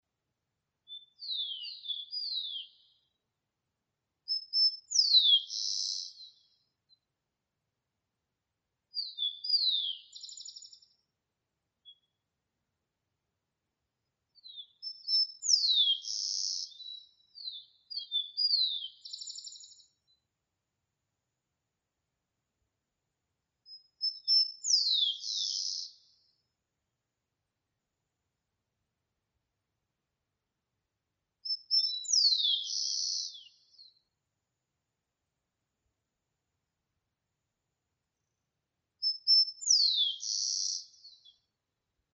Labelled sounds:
Rufous-collared Sparrow (Zonotrichia capensis)
- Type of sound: song
- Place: Mindo, Pichincha, Ecuador
- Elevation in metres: 2050
- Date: 2020-02-27 09:00